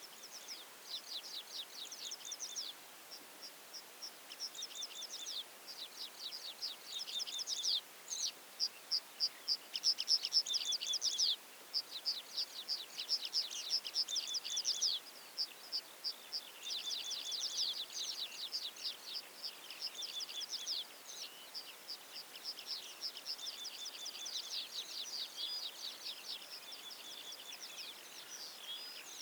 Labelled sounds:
Blyth's Pipit (Anthus godlewskii)
- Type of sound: song
- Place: Togoot Nuur, Dornod, Mongolia
- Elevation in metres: 850
- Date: 2019-07-14 06:00